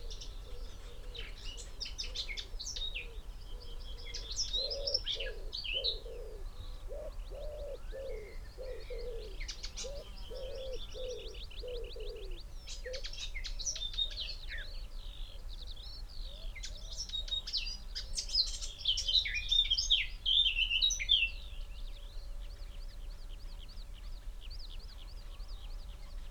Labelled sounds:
Eurasian Blackcap (Sylvia atricapilla)
- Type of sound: song